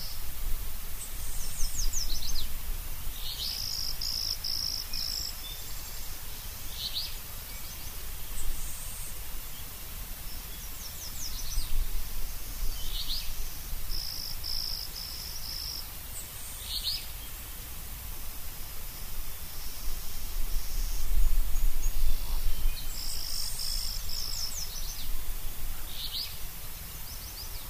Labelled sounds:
Alder Flycatcher (Empidonax alnorum)
- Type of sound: song